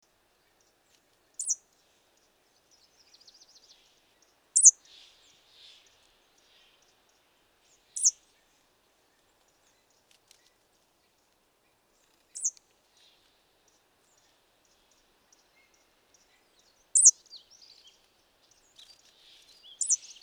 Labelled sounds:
Red Warbler (Cardellina rubra)
- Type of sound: call
- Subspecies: rubra
- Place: Route 175 near Ixtlán de Juárez, Oaxaca, Mexico
- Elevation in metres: 2100
- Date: 2015-03-15 08:45
- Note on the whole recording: calls from a pair of birds in low bushes adjacent to a large clearing in pine woodland